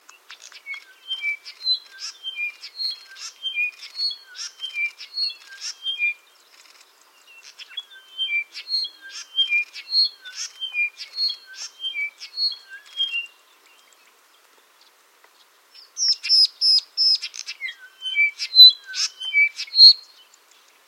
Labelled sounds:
Black-lored Cisticola (Cisticola nigriloris)
- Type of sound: call, song
- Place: Igumbilo Ranch, Makete, Njombe, Mbeya Region, Tanzania
- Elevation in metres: 2600
- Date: 2018-12-26 06:00